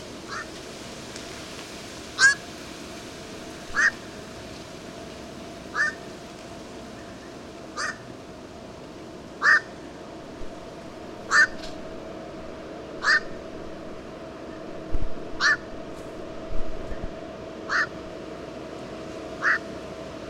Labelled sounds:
Black-crowned Night Heron (Nycticorax nycticorax)
- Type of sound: call
- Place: Dongyin Playground, Taiwan
- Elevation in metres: 50
- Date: 2021-04-20 05:30